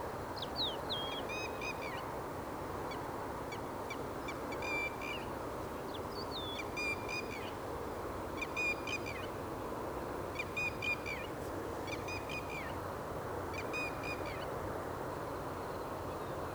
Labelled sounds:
Red-wattled Lapwing (Vanellus indicus)
- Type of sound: call